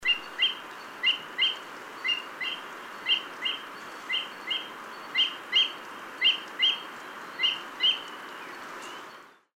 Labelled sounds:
Himalayan Monal (Lophophorus impejanus)
- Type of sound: call
- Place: Chopta, Kedarnath NP, Uttarakhand, India
- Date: 2019-04-18 07:30